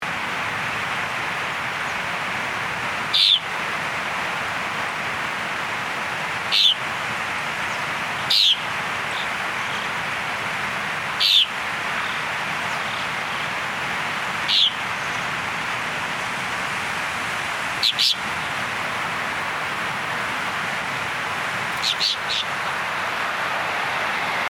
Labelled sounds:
Grey-breasted Martin (Progne chalybea)
- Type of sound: call
- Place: Ayampe River Delta, Manabí, Ecuador
- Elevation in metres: 0
- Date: 2017-11-27 07:30
- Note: Calling near nest, lots of ocean noise in background, about 15ft away